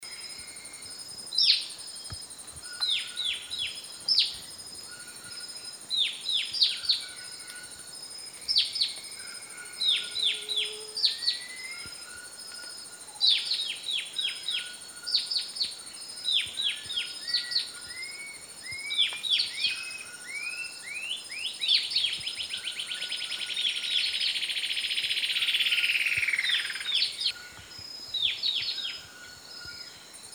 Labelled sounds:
Dot-winged Antwren (Microrhopias quixensis)
- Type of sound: call
- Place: Rio Teuini, Serginal Tupy, Pauini, Amazonas, Brazil
- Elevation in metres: 100
- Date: 2013-05-08 17:30
- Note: Em trilha de terra-firme, no Rio Teuini (afluente da margem esquerda do Rio Purus), sul do Amazonas. Durante expedição de avaliação para ampliação da Floresta Nacional do Purus